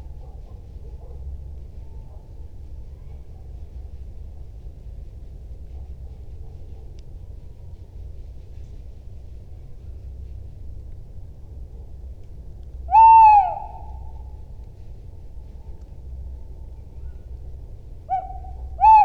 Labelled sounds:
Tawny Owl (Strix aluco)
- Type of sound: song